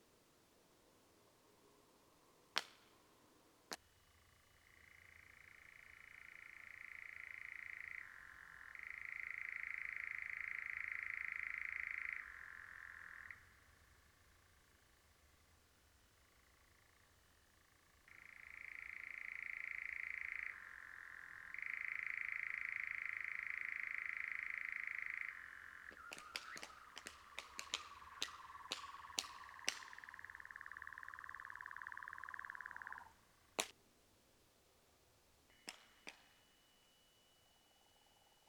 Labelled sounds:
European Nightjar (Caprimulgus europaeus)